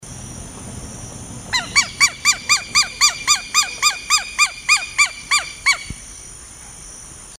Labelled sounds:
Southern Lapwing (Vanellus chilensis)
- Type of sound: alarm call
- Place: Reserva Ecológica de Guapiaçu, RJ, Brazil
- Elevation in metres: 30
- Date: 2008-05-22 14:50